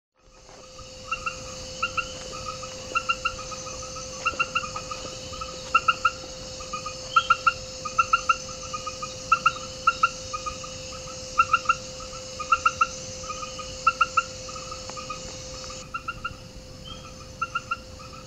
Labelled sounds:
Boana cinerascens
- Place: Los Rios, Montalvo, Ecuador
- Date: 1983-04-25 20:20
- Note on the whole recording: The spoken text of Hoogmoed has been pasted behind the sound fragment. ID by Hoogmoed: Hyla granosa